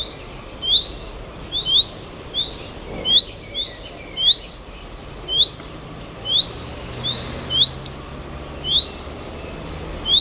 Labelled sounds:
Common Redstart (Phoenicurus phoenicurus)
- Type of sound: alarm call